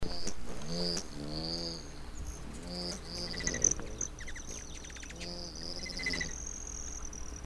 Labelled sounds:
Black-chinned Hummingbird (Archilochus alexandri)
- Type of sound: display dive, shuttle display
- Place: Portal, Arizona, United States
- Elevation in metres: 1400
- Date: 2013-04-19 17:18
- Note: three shuttle displays, two display dives with trill